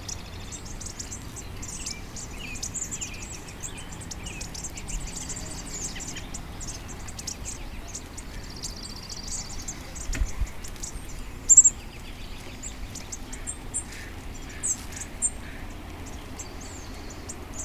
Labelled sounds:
American Bushtit (Psaltriparus minimus)
- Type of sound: call